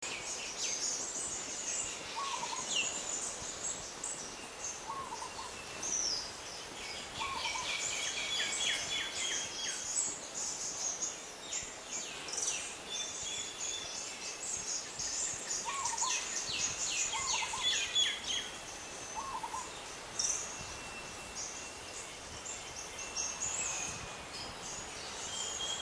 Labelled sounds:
Zebra Dove (Geopelia striata)
- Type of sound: Call
- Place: hrs Seychelles Baie Beau Vallon, Mahe, Seychelles
- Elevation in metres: 5
- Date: 2012-04-20 09:05